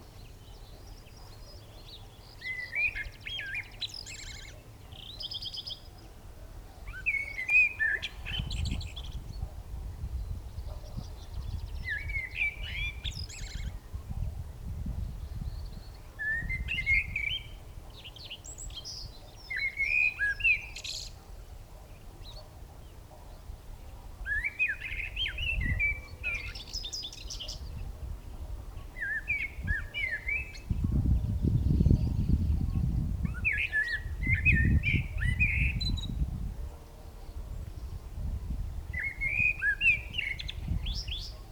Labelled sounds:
Common Blackbird (Turdus merula)
- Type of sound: song